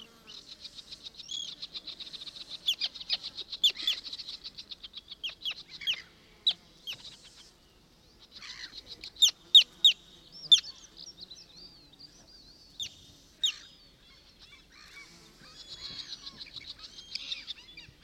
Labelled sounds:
Arctic Tern (Sterna paradisaea)